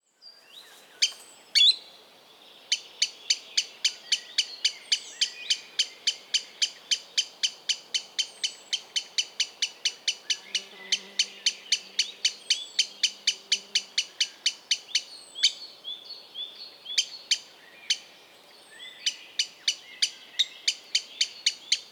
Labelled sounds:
Green Sandpiper (Tringa ochropus)
- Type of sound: alarm call, call
- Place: Gmina Wyry (near Wyry), Powiat mikołowski, Śląskie, Poland
- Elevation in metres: 260
- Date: 2021-06-14 18:25
- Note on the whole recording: Mixed forest near the water course, ME 66, Tascam DR-100 MK III